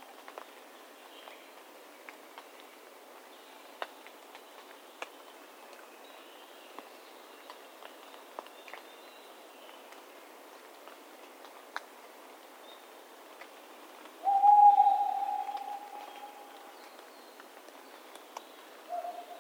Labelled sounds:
Tawny Owl (Strix aluco)
- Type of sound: song